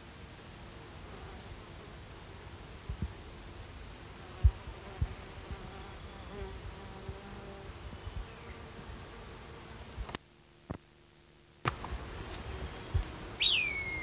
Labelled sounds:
Santa Marta Mountain Tanager (Anisognathus melanogenys)
- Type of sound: call